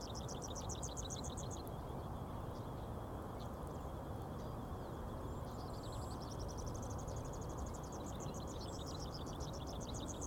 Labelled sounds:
Pampas Pipit (Anthus chacoensis)
- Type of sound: song